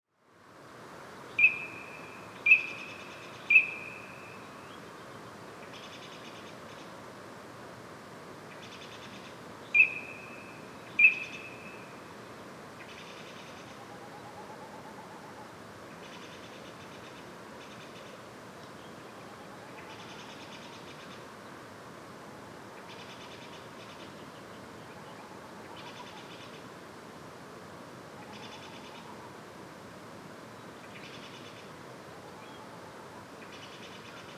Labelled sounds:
Eurasian Teal (Anas crecca)
- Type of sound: call
- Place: Älvdalen Municipality, Dalarna County, Sweden
- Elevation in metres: 700
- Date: 2022-05-29 23:00